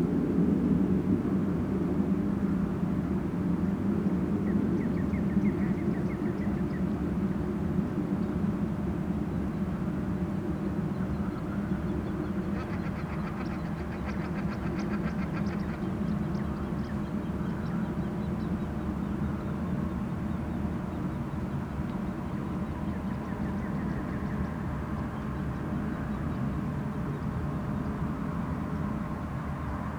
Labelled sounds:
Common Shelduck (Tadorna tadorna)
- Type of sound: nocturnal flight call
- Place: Arrondissement de Meaux (near Mouroux), Seine-et-Marne, Île-de-France, France
- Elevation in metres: 110
- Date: 2024-03-19 03:04